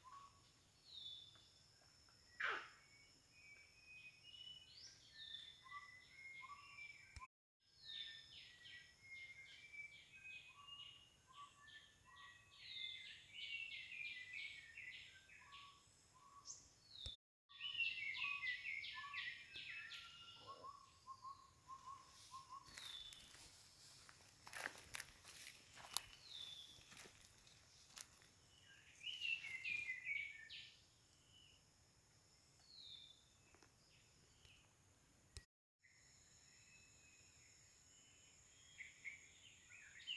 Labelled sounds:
Sooty-capped Babbler (Malacopteron affine)